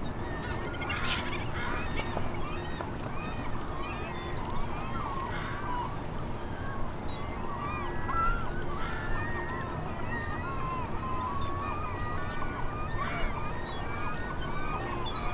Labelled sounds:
Glaucous-winged Gull (Larus glaucescens)
- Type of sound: call